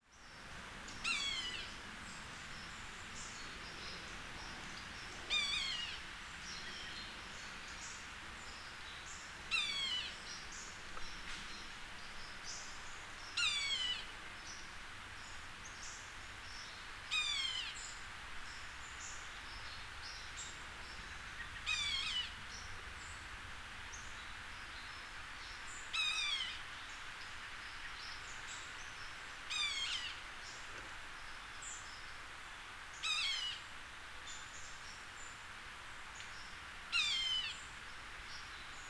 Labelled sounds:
Yellow-bellied Sapsucker (Sphyrapicus varius)
- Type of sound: call
- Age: juvenile
- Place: Bensalem Township (near Riverside), Burlington County, New Jersey, United States
- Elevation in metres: 10
- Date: 2023-10-15 07:17